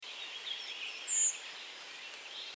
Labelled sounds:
Redwing (Turdus iliacus)
- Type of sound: call
- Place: Dwingelderveld, Drenthe, Netherlands
- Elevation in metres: 5
- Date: 2009-03-30